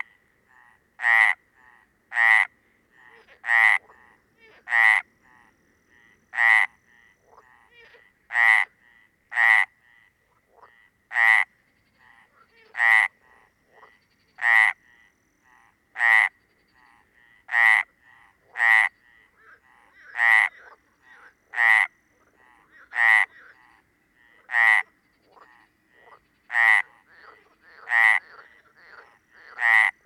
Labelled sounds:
Mediterranean Tree Frog (Hyla meridionalis)
- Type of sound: advertisement call